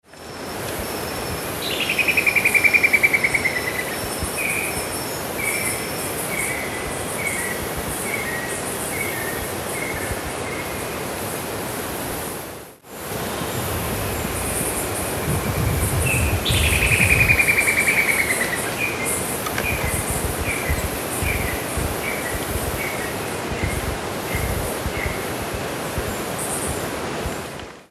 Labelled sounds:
Black-banded Woodcreeper (Dendrocolaptes picumnus)
- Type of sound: song
- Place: Argentina Jujuy: PN Calilegua: Aguas Negras, Argentina
- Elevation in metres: 600
- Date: 2000-02-08 20:30